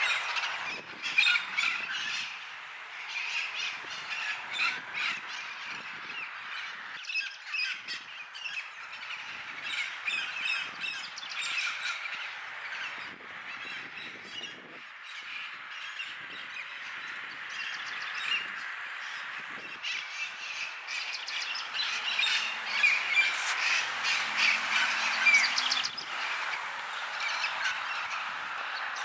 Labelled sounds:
Tucuman Amazon (Amazona tucumana)
- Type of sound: call